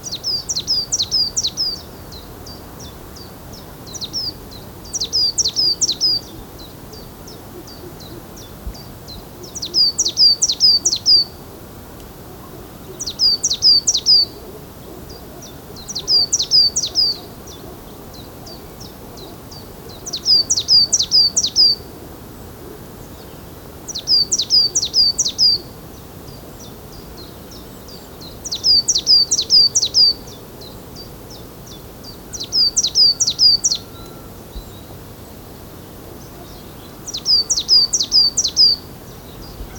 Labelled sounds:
Coal Tit (Periparus ater)
- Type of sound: song